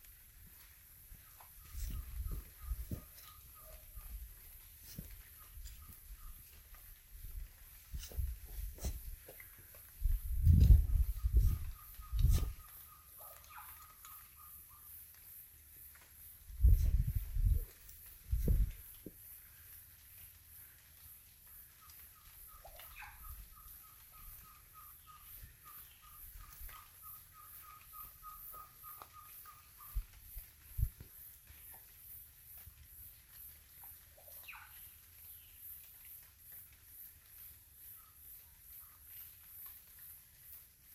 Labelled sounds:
Green-backed Trogon (Trogon viridis)
- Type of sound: song
- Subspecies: viridis
- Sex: male
- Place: Mocoa, Putumayo, Colombia
- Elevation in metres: 750
- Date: 2019-01-03 14:30